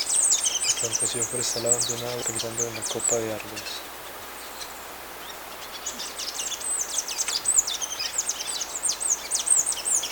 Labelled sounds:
Palm Tanager (Thraupis palmarum)
- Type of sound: song